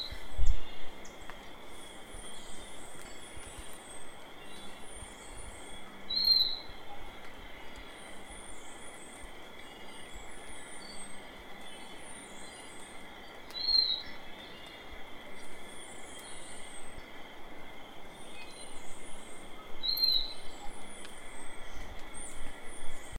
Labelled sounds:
Hooded Antpitta (Grallaricula cucullata)
- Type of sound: song